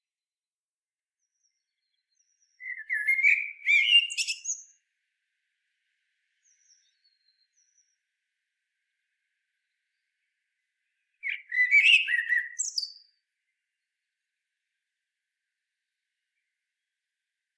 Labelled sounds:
Common Blackbird (Turdus merula)
- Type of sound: song